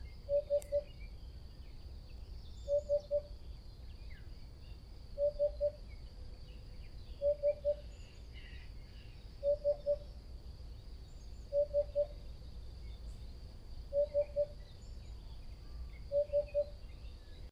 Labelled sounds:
Eurasian Hoopoe (Upupa epops)
- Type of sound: song
- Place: Dahme-Spreewald (near Heidesee), Brandenburg, Germany
- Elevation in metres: 40
- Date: 2021-06-21 05:58